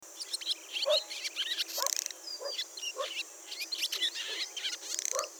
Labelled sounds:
Barn Swallow (Hirundo rustica)
- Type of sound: call, song
- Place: Shrigao, Bicholim, North Goa, Goa, India
- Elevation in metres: 0
- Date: 2014-02-01 09:05